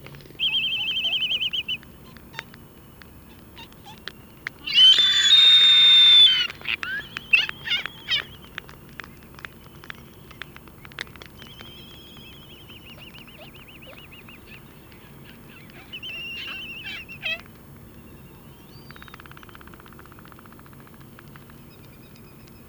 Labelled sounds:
Laysan Albatross (Phoebastria immutabilis)
- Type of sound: call
- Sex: female, male
- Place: Sand Island Midway Atoll, United States
- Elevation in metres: 10
- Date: 1997-12-25 15:00
- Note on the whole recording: Laysan albatross soundscape ... unfiltered ... parabolic ... two birds making noises over a displaced egg ... joined by a third ... generator in background